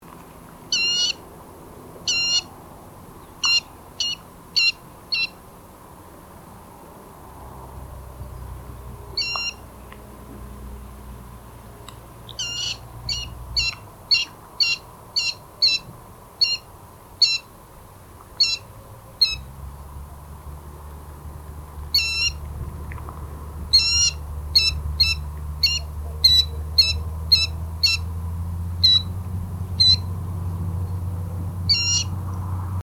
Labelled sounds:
Killdeer (Charadrius vociferus)
- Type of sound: call
- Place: Yuma, Yuma County, Arizona, United States
- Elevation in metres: 50
- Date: 2021-05-02 09:30